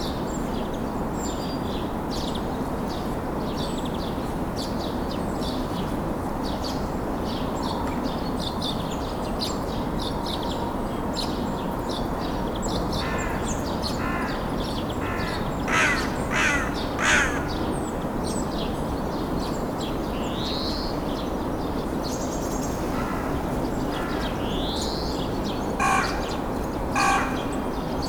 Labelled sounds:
Eurasian Tree Sparrow (Passer montanus)